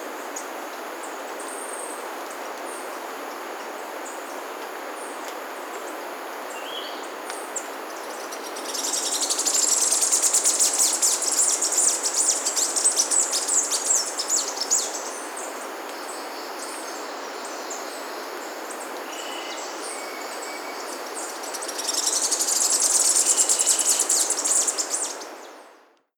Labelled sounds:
Oleaginous Hemispingus (Sphenopsis frontalis)
- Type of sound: song